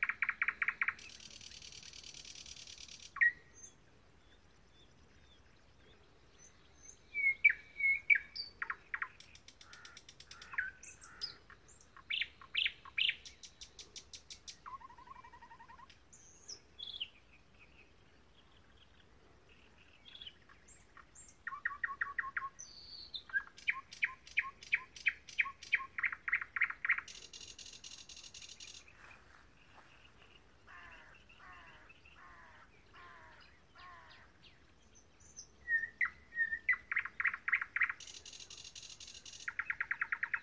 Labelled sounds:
Thrush Nightingale (Luscinia luscinia)
- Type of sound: song